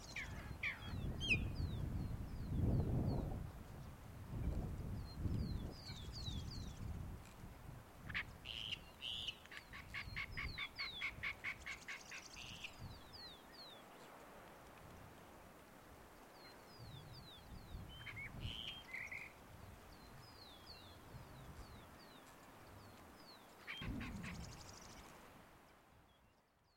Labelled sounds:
Patagonian Mockingbird (Mimus patagonicus)
- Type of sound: song
- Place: Peninsula Valdes, Chubut, Argentina
- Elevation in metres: 30
- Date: 2017-11-07 10:30
- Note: Singing from the top of a small tree